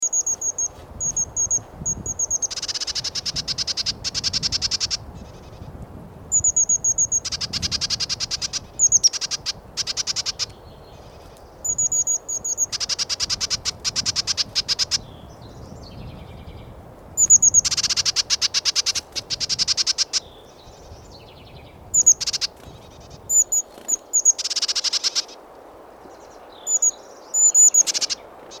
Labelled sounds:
Bridled Titmouse (Baeolophus wollweberi)
- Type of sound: call
- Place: Prescott, Yavapai, Arizona, United States
- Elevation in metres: 1700
- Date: 2013-05-12 11:30
- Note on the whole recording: Bird was calling from some willows in Banning Creek. It was behaving as though it had a nest close by